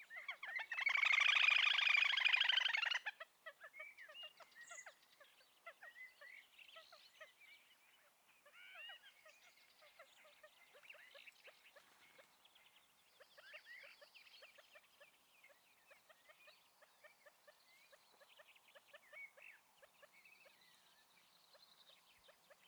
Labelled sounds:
Little Grebe (Tachybaptus ruficollis)
- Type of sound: song